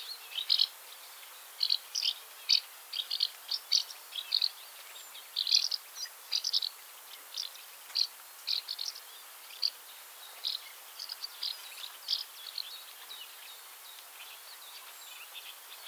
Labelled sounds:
Common House Martin (Delichon urbicum)